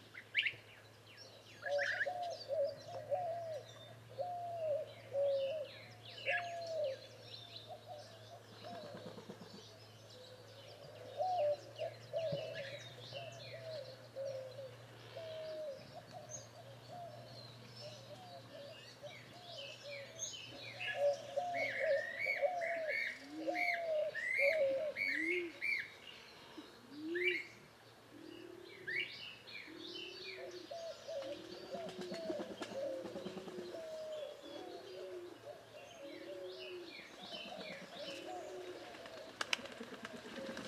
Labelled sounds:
Band-tailed Pigeon (Patagioenas fasciata)